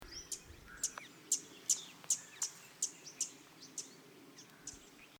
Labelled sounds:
Thick-billed Flowerpecker (Dicaeum agile)
- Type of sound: call
- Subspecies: agile
- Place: Ramdara, Pune, Maharashtra, India
- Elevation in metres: 600
- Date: 2014-09-15 10:30